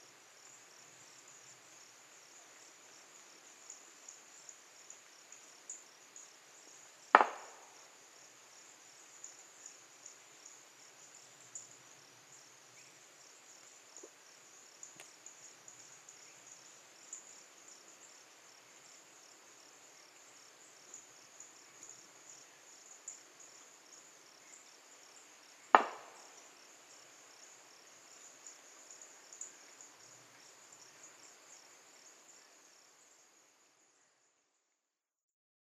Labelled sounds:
Robust Woodpecker (Campephilus robustus)
- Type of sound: drumming